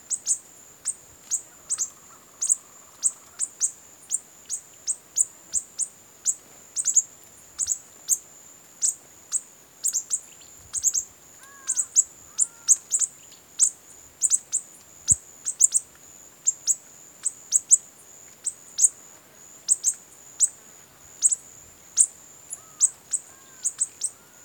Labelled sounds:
Rufous-fronted Thornbird (Phacellodomus rufifrons)
- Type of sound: birds